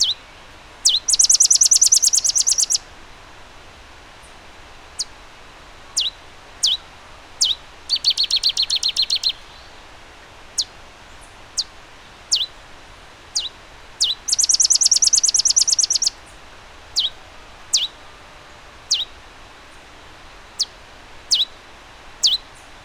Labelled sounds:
Moustached Brushfinch (Atlapetes albofrenatus)
- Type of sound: song